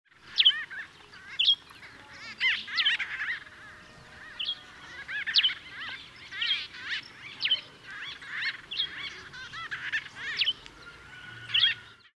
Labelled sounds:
Kenya Sparrow (Passer rufocinctus)
- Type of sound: song
- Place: Oldonyosambu, Arusha, Tanzania
- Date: 2019-10-30 15:00